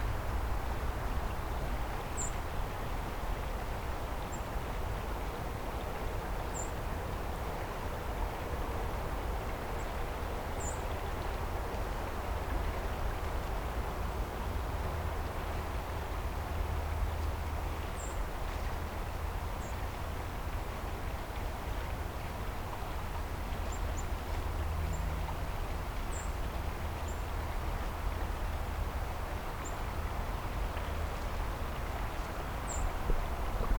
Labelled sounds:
White-throated Sparrow (Zonotrichia albicollis)
- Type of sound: call
- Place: Valley Forge National Historical Park, Montgomery County, Pennsylvania, United States
- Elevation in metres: 60
- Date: 2017-01-16 14:17